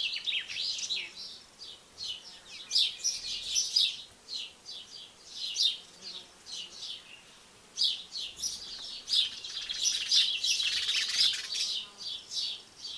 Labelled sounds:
House Sparrow (Passer domesticus)